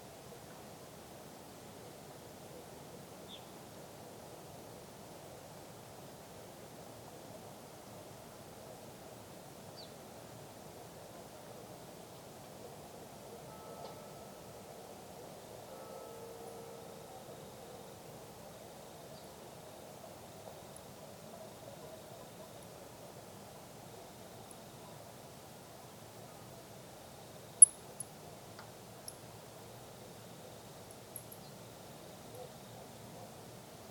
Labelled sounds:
Ortolan Bunting (Emberiza hortulana)
- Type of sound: nocturnal flight call